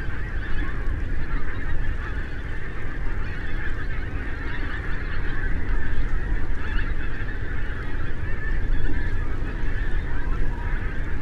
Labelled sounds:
Pink-footed Goose (Anser brachyrhynchus)